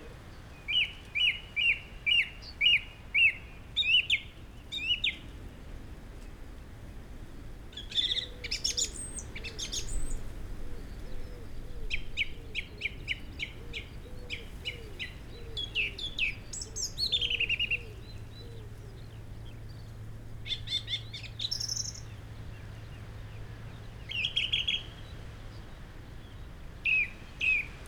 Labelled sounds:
Song Thrush (Turdus philomelos)
- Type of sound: song